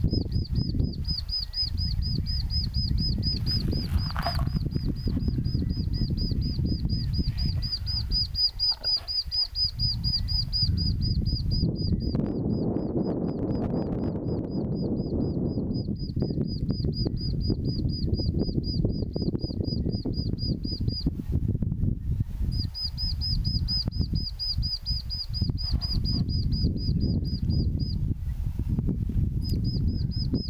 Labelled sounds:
Rufous-eared Warbler (Malcorus pectoralis)
- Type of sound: call